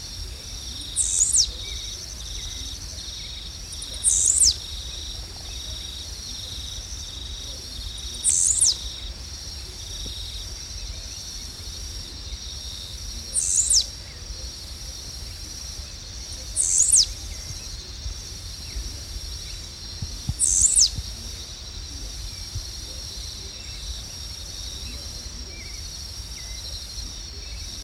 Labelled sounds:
Blue-black Grassquit (Volatinia jacarina)
- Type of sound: song